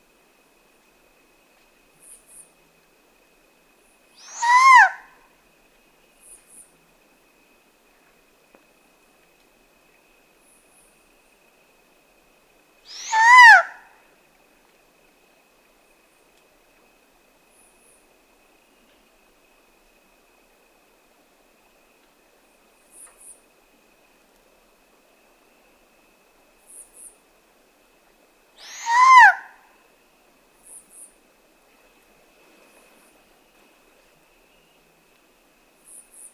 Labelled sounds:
Black-banded Owl (Strix huhula)
- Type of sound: call